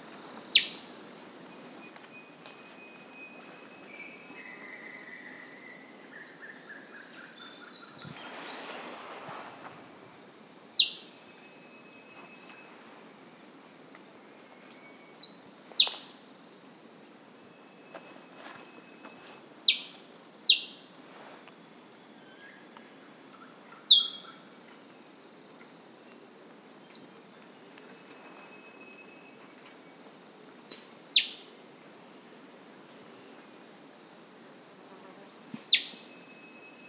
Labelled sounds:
Smoky Robin (Peneothello cryptoleuca)
- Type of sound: call